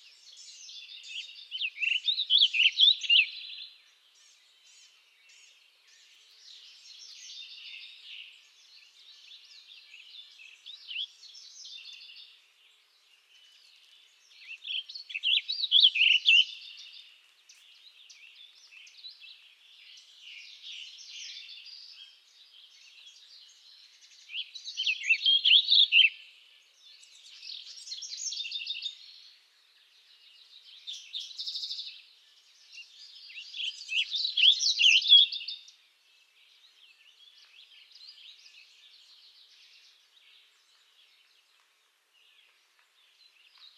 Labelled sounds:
Warbling Vireo (Vireo gilvus)
- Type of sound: song